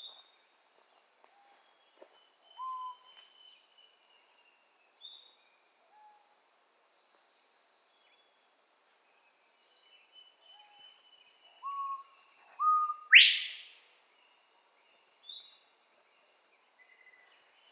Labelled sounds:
Screaming Piha (Lipaugus vociferans)